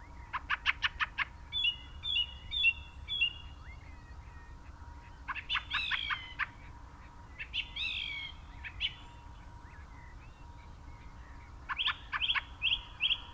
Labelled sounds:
Fieldfare (Turdus pilaris)